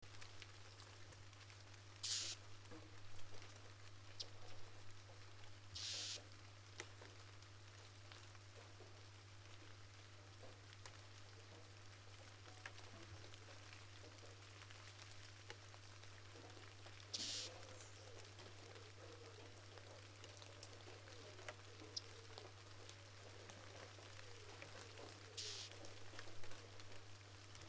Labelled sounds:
Spotted Flycatcher (Muscicapa striata)
- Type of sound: alarm call
- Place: Kvismaren Fagelstation, Sweden
- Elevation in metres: 30
- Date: 2015-07-26 09:30
- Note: Alarm call of an adult near the nest. Other parent is feeding in background